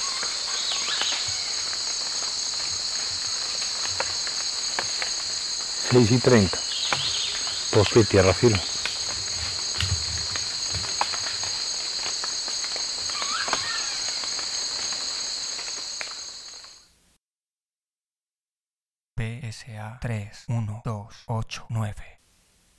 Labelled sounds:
Scaly-breasted Woodpecker (Celeus grammicus)
- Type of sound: song